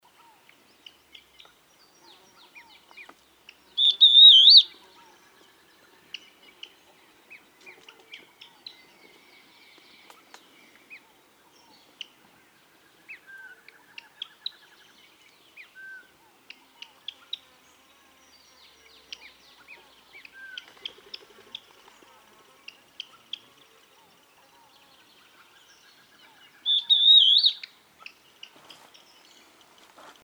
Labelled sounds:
Stripe-backed Antbird (Myrmorchilus strigilatus)
- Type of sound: song
- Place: Palmeiras, Chapada Diamantina, Bahia., Brazil
- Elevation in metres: 750
- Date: 2001-11-21 05:46